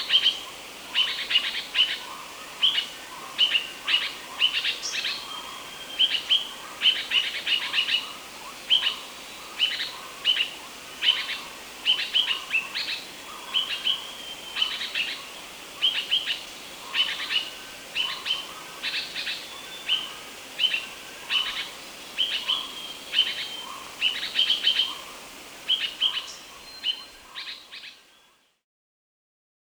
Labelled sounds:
Ashy Bulbul (Hemixos flavala)
- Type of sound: call